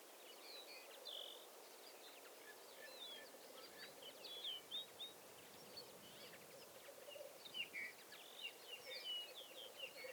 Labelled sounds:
Black Grouse (Lyrurus tetrix)
- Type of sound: song